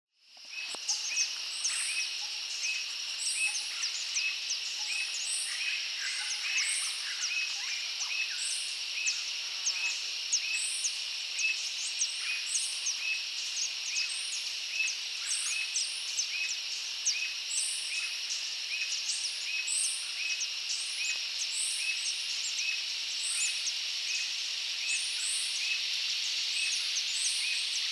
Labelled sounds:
Mato Grosso Swift (Chaetura viridipennis)
- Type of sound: call
- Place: Selva Andina, San Martín, Peru
- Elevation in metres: 1000
- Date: 2016-09-29 07:30
- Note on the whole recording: Vocalizations of four birds flying over the ridge, but too far to see well in detail. Identified by voice